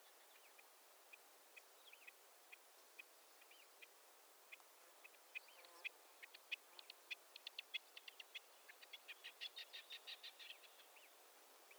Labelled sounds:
Rock Partridge (Alectoris graeca)
- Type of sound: song
- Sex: male
- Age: adult
- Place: Briançonnais, France
- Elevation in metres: 2100
- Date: 2023-06-19 09:30
- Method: in the hand